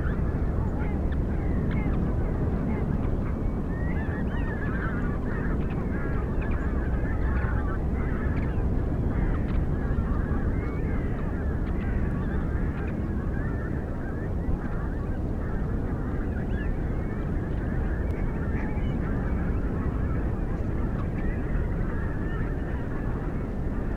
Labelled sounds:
Pink-footed Goose (Anser brachyrhynchus)